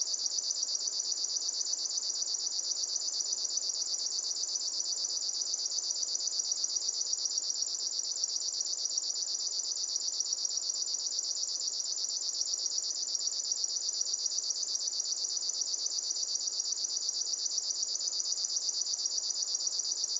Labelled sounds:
River Warbler (Locustella fluviatilis)
- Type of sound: song